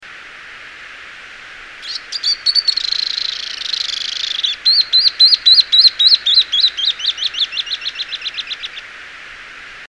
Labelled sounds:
Pale-tailed Canastero (Asthenes huancavelicae)
- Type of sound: song
- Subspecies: huancavelicae
- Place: Izcuchaca, Peru
- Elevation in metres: 2800
- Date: 2016-09-01 07:45
- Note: Response to XC333328, same individual. Roadside dry thorn scrub with cactus. Unfortunately the bird flew in extremely close and sang before I could adjust gain so this recording is slightly clipped